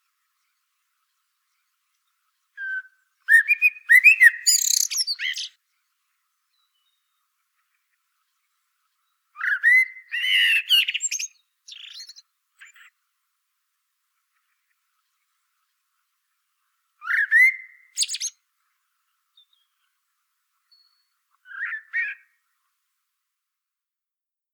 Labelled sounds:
Common Blackbird (Turdus merula)
- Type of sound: song